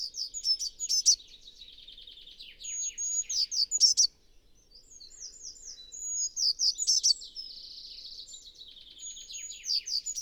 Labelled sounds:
Eurasian Blue Tit (Cyanistes caeruleus)
- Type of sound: call
- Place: Ryedale District (near Helperthorpe), North Yorkshire, England, United Kingdom
- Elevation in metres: 80
- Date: 2017-04-17 05:38